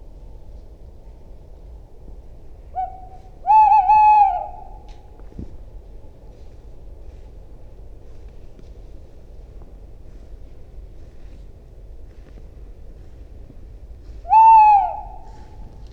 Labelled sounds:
Tawny Owl (Strix aluco)
- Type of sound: song